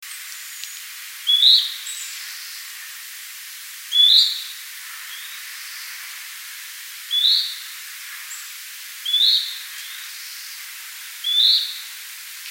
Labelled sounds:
Western Wood Pewee (Contopus sordidulus)
- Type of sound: song
- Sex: male
- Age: adult
- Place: Smith Bybee Wetlands, North Portland, Multnomah County, Oregon, United States
- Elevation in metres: 0
- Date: 2019-08-22 13:44